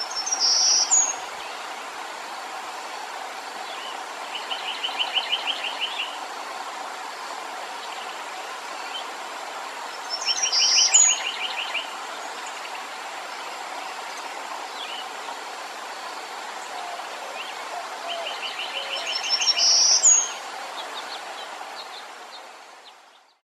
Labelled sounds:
Golden-cheeked Warbler (Setophaga chrysoparia)
- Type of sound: song